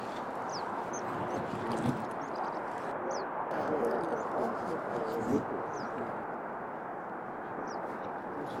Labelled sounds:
Blyth's Pipit (Anthus godlewskii)
- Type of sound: call
- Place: Wakefield District (near Durkar), West Yorkshire, England, United Kingdom
- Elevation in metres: 30
- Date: 2014-12-12 11:00
- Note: Noise filtered, sequences shortened between calls